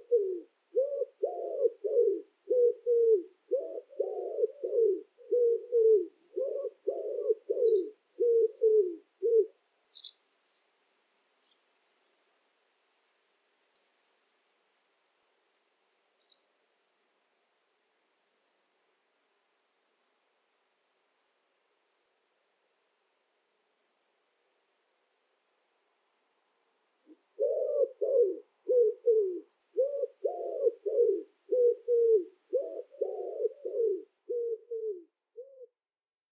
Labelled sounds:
Common Wood Pigeon (Columba palumbus)
- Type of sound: song